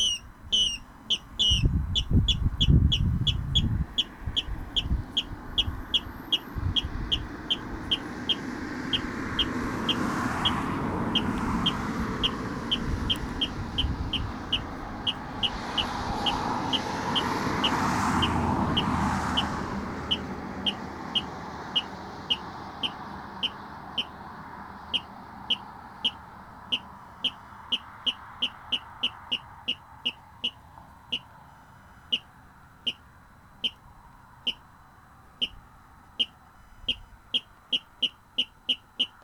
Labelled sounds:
Water Rail (Rallus aquaticus)
- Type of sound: call